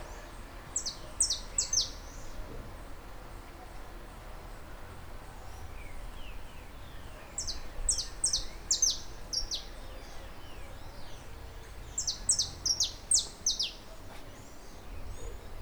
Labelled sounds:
Saffron Finch (Sicalis flaveola)
- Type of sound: song
- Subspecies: pelzelni
- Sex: male
- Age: adult
- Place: Tijuca, Teresópolis, Rio de Janeiro, Brazil
- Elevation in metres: 900
- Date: 2020-02-23 09:40